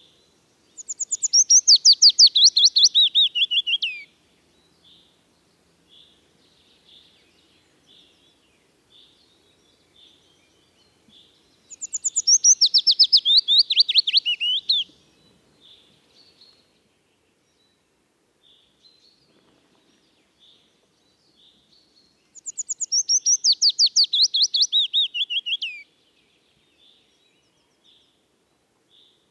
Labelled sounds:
Willow Warbler (Phylloscopus trochilus)
- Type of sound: song